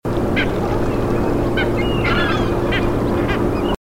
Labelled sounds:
Short-billed Gull (Larus brachyrhynchus)
- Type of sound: call
- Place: Rocky Point Bird Observatory, Metchosin, Vancouver Island, BC, Canada
- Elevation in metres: 0
- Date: 2012-08-13 06:47
- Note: low mew calls are from adult Mew Gulls. Recorded on a Marantz PMD661 recorder using a Sennheiser ME66 microphone